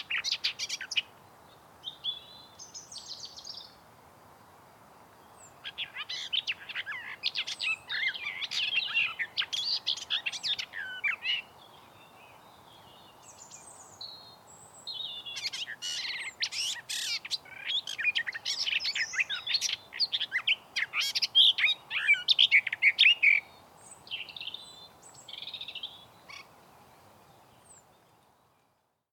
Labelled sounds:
Garden Warbler (Sylvia borin)
- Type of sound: song